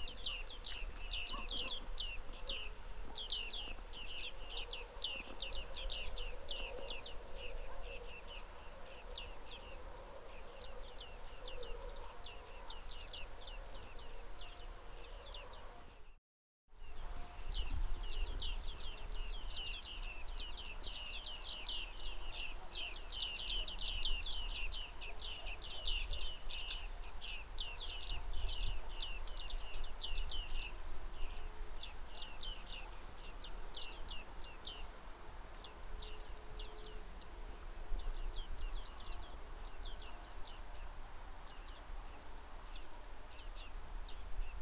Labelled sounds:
Bearded Reedling (Panurus biarmicus)
- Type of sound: flight call